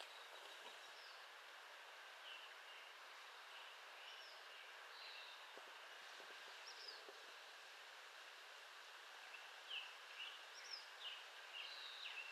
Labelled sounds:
Eared Quetzal (Euptilotis neoxenus)